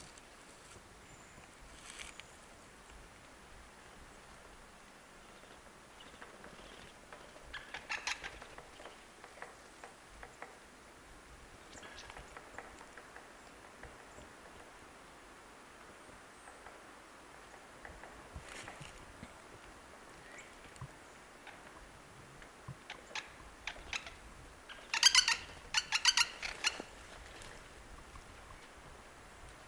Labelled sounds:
Middle Spotted Woodpecker (Dendrocoptes medius)
- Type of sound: flight call